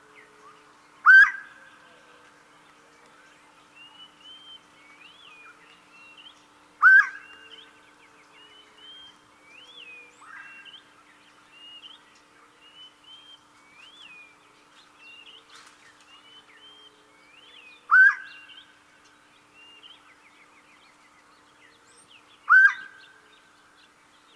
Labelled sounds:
Elegant Quail (Callipepla douglasii)
- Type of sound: song
- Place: Cerro de San Juan, Nayarit, Mexico
- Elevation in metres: 1000
- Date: 2002-04-06 09:00
- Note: ID certainty 100%. (Archiv. tape 147 side A track 30 seq. A)